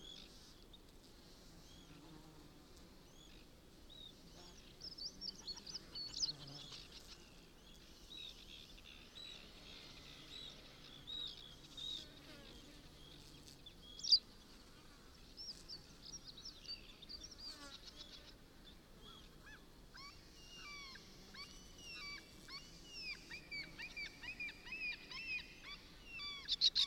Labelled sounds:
Arctic Tern (Sterna paradisaea)